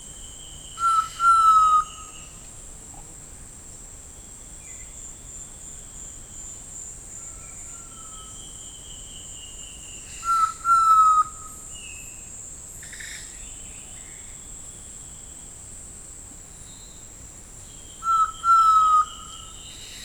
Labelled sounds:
Ochre-striped Antpitta (Grallaria dignissima)
- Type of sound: song
- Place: Gareno Lodge, 80km east of Tena, Napo, Ecuador
- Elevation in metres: 450
- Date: 2011-10-29 10:30